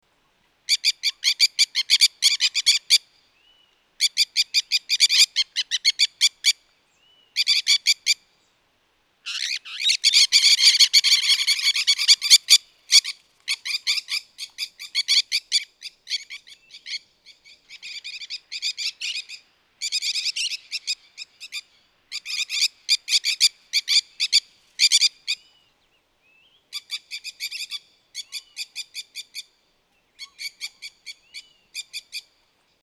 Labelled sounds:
Green-cheeked Parakeet (Pyrrhura molinae)
- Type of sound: call
- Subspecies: flavoptera
- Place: Along road down to the Río Khatu; near Inquisivi, La Paz, Bolivia
- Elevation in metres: 2300
- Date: 2013-08-23 07:50
- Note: natural vocalization; calls from a small flock of birds perched high up in a tall tree in semi-arid forest along a deep gully. This taxon is very distinctive looking and quite striking!